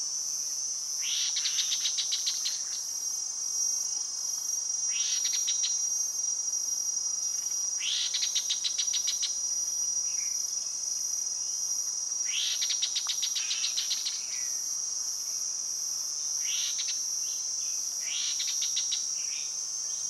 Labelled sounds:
Chestnut-capped Babbler (Timalia pileata)
- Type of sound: call